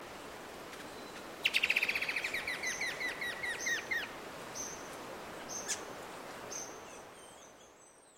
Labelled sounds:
Straight-billed Woodcreeper (Dendroplex picus)
- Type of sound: song
- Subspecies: picus
- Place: Salines de Montjoly, French Guiana
- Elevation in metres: 10
- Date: 2017-08-30 10:00